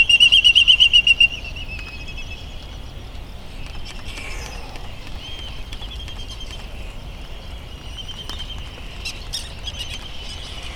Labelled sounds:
Laysan Albatross (Phoebastria immutabilis)